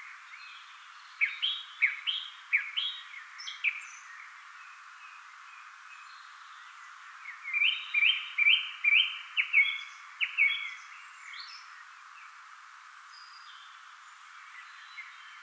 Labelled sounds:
Song Thrush (Turdus philomelos)
- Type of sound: song